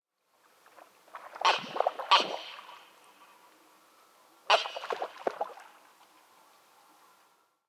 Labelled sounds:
Black-tailed Nativehen (Tribonyx ventralis)
- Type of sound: call
- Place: Bowra Station, near Cunnamulla, Queensland, Australia
- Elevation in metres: 200
- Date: 2018-08-20 03:00